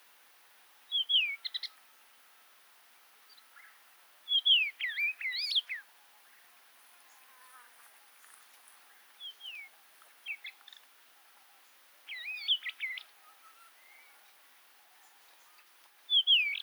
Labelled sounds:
Black Scrub Robin (Cercotrichas podobe)
- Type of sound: song
- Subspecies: podobe
- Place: Lagune de Somone (Dalaal Diam), Senegal
- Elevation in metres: 0
- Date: 2018-12-23 18:00